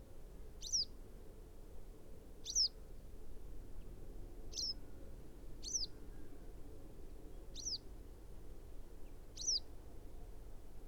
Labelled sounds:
Western Yellow Wagtail (Motacilla flava)